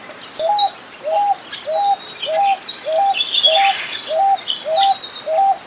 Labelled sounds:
Picui Ground Dove (Columbina picui)
- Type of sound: song
- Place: Sítio Pau Preto, Potengi-CE, Ceará, Brazil
- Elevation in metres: 550
- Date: 2019-01-06 12:19